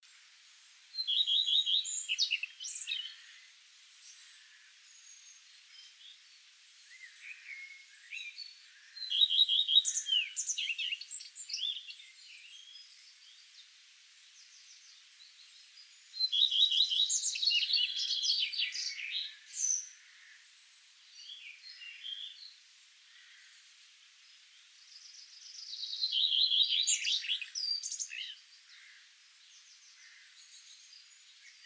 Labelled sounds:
Common Redstart (Phoenicurus phoenicurus)
- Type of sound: song
- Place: Huldenberg, Vlaams-Brabant, Vlaanderen, Belgium
- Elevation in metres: 70
- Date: 2018-05-21 10:00